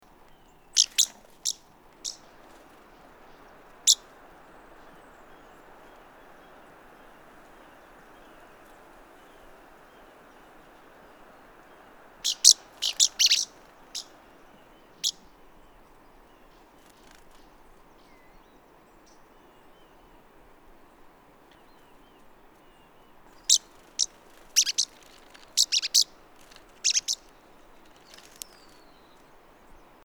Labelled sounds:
Rufous-breasted Chat-Tyrant (Ochthoeca rufipectoralis)
- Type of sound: call
- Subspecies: tectricialis
- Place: Apalla-Andamarca Road, Junin, Peru
- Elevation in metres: 2700
- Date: 2011-09-30 08:00